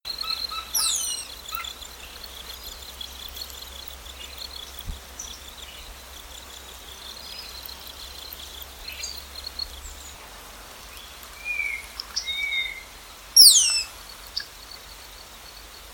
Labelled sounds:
Rose-throated Becard (Pachyramphus aglaiae)
- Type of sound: call
- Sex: male
- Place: Santa Cruz River north of Tubac Bridge, Santa Cruz County, Arizona, United States
- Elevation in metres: 950
- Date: 2018-03-20 10:30
- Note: Recorded with iPhone SE, amplification and high pass filter used in Audacity